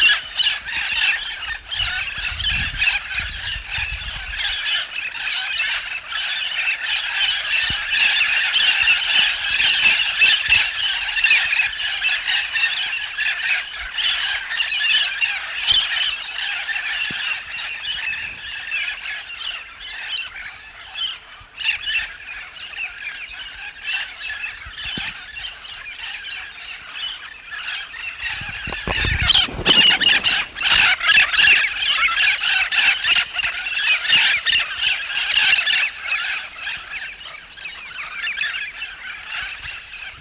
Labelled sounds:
Tucuman Amazon (Amazona tucumana)
- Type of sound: flight call